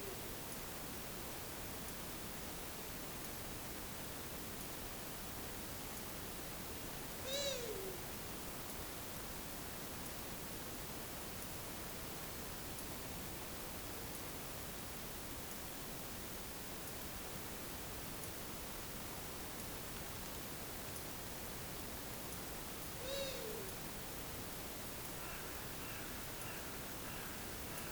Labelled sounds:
Long-eared Owl (Asio otus)
- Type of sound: song